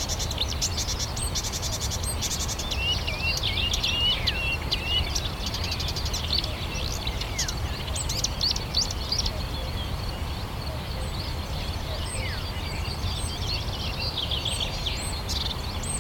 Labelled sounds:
Marsh Warbler (Acrocephalus palustris)
- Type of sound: song